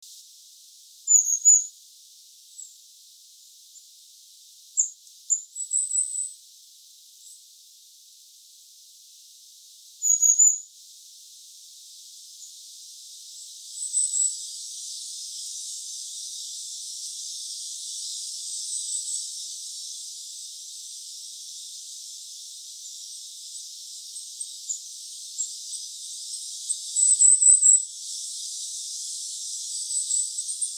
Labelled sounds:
Goldcrest (Regulus regulus)
- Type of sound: call
- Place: Augsburg, Siebentischwald, east of past Behringer Hof, Germany
- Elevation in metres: 500
- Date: 2017-07-23 10:00
- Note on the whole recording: "call & "contact call & soft calls ...while feeding" -- in mixed forest -- sound was trapped ...habi:'TANNE1-REWE' ----- i tryed to record sound of moult-time in the wood ...i fastened for that 4 days my recorder at a low branch of a spruce (the wind in the tree is sometimes stronger to hear, sorry) > when i was at this place at 22.07.17 morning... nearly the only birds i heard, were juv. Phylloscopus collybita with their adults - and there was strong calm of birds in the forest. -- ....but when my recorder was alone in this habitat we hear quiet a lot of birds --and when in this seldom entered place... were people these days... the birds stopped singing and calling immediately for 1 hour and longer! ....>>> generally noted to moult: "The birds stop singing. Most birds already did, or sing infrequent. ---- Mating, nesting, breeding, feeding, caring. Exhausted. --- Renew worn plumage. --- Moult, fattening up for migration or the coming winter. ----- No need, no energy, no time to sing. Apart from silence, the only new sounds this time of year are those of juveniles and of some birds already returning from up north"